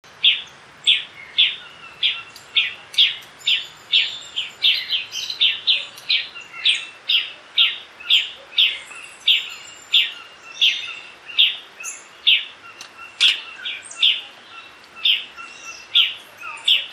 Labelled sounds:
Three-striped Flycatcher (Conopias trivirgatus)
- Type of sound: song
- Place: Estrada da Graciosa, Paraná state, Brazil
- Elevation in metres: 850
- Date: 2017-11-07 9:24